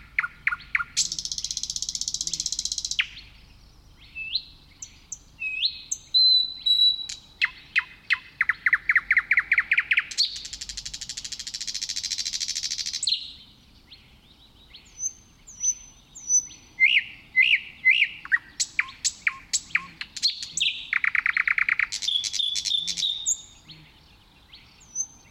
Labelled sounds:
Thrush Nightingale (Luscinia luscinia)
- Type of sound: song